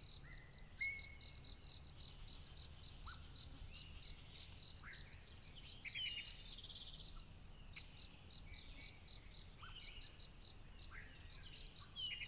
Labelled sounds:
Blue-winged Warbler (Vermivora cyanoptera)
- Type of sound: song